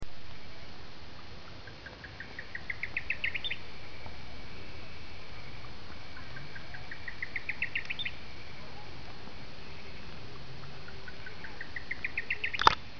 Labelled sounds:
Buff-collared Nightjar (Antrostomus ridgwayi)
- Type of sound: song
- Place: San Pablo Etla, Oaxaca, Mexico
- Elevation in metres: 1700
- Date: 2009-09-14 19:30